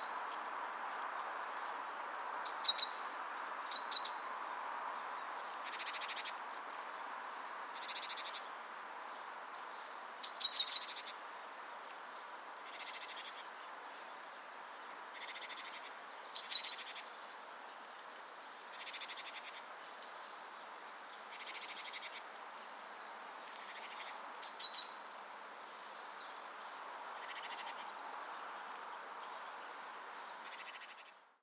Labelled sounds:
Great Tit (Parus major)